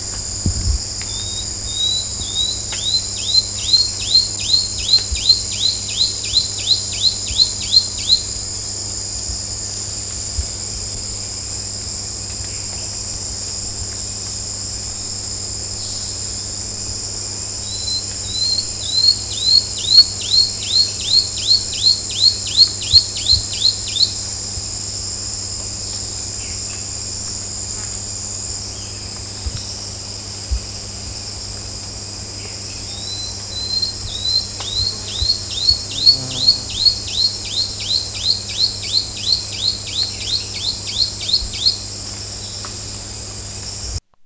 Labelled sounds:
Plain-throated Antwren (Isleria hauxwelli)
- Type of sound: song
- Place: Pantiacolla Lodge, Madre de Dios, Peru
- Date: 2001-10-08
- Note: series of three songs . Habitat: Evergreen lowland forest, Terra firme forest. Ref: PC13A162